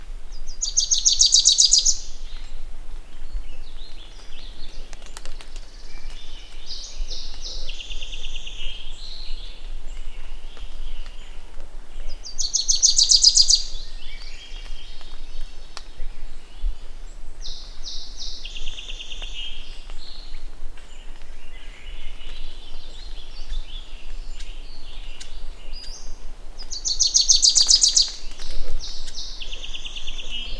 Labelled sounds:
Wilson's Warbler (Cardellina pusilla)
- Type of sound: song
- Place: Quilcene, Jefferson County, Washington, United States
- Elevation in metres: 100
- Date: 2020-06-28 07:18